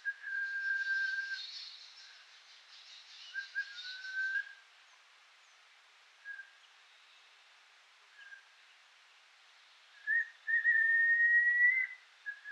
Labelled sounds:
Western Striolated Puffbird (Nystalus obamai)
- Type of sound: call